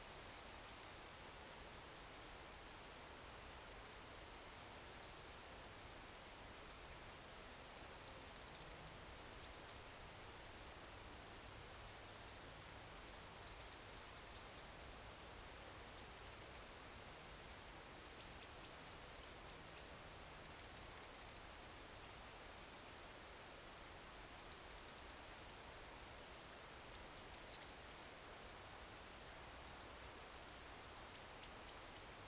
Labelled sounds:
European Robin (Erithacus rubecula)
- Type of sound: alarm call
- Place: Tjele, Viborg Municipality, Central Denmark Region, Denmark
- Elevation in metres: 10
- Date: 2021-09-25 06:30